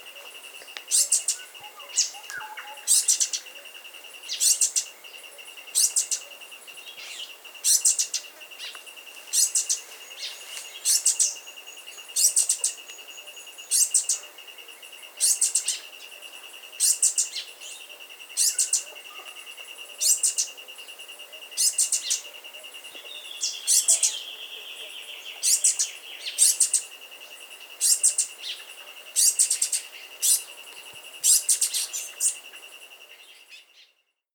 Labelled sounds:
White-shouldered Tanager (Loriotus luctuosus)
- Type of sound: call
- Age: juvenile
- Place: Mana Dulce, Cundinamarca, Colombia
- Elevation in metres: 380
- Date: 2020-05-24 16:30
- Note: juvenile being fed by male